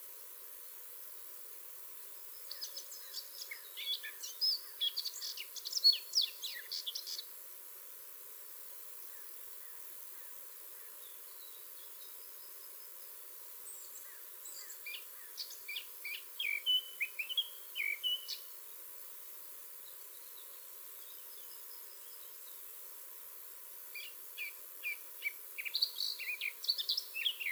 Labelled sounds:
Eurasian Blackcap (Sylvia atricapilla)
- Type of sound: song